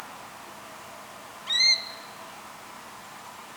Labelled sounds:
Little Grebe (Tachybaptus ruficollis)
- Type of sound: nocturnal flight call
- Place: Skanörs södra stadspark, Vellinge Municipality, Skåne län, Sweden
- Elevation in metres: 0
- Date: 2021-05-15 23:11